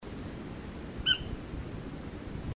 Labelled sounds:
Narino Tapaculo (Scytalopus vicinior)
- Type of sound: call
- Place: Imbabura: near Barcelona, Cord. de Toisán, Ecuador
- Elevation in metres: 1850
- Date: 1990-08-24